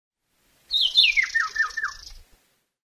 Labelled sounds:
Abyssinian Catbird (Sylvia galinieri)
- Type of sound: song
- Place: Katcha camp area, Harenna Forest, Ethiopia
- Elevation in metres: 2400
- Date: 2011-02-06 15:30